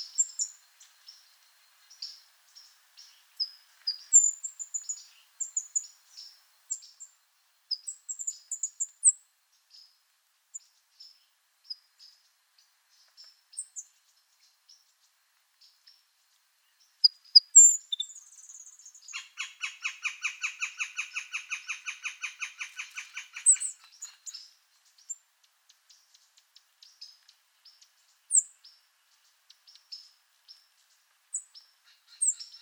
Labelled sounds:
Rufous-winged Sparrow (Peucaea carpalis)
- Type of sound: song
- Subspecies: carpalis
- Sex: male
- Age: adult
- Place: San Bernardino National Wildlife Refuge, Cochise County, Arizona, United States
- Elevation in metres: 1100
- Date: 2020-09-20 10:59
- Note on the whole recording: song and calls from 1-2 m up in a small cottonwood and a mesquite; gain altered several times and the bird came closer and moved away; includes some rather chattery "song" and some high seep series